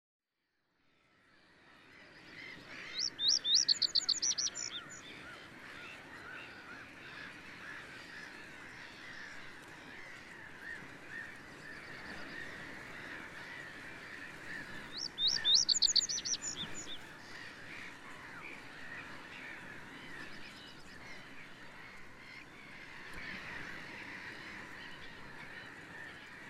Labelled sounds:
Common Reed Bunting (Emberiza schoeniclus)
- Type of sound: song
- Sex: male
- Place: Dojlidy Ponds, Białystok, Podlaskie Voivodeship, Poland
- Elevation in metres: 140
- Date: 2017-05-01 10:00
- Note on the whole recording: habitat: shrubs in urban ponds